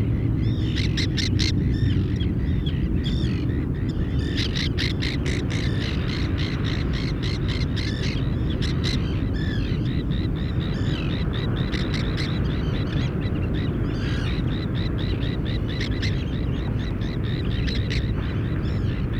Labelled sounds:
Common Tern (Sterna hirundo)
- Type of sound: call